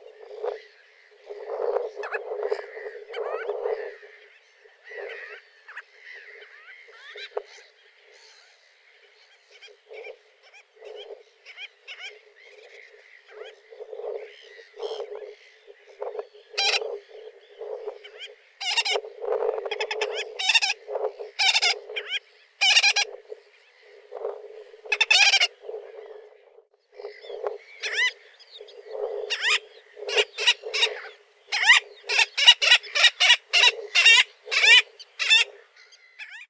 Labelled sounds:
Gull-billed Tern (Gelochelidon nilotica)